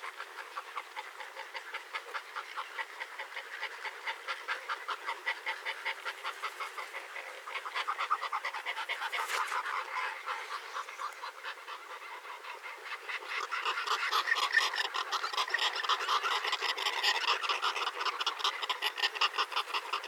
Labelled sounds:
Antarctic Petrel (Thalassoica antarctica)